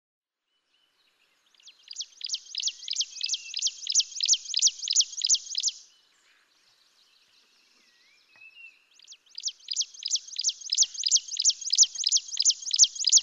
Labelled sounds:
Chinese Leaf Warbler (Phylloscopus yunnanensis)
- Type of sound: song
- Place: Beishan National Forest Park, Qinghai, China
- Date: 2019-07-07 06:30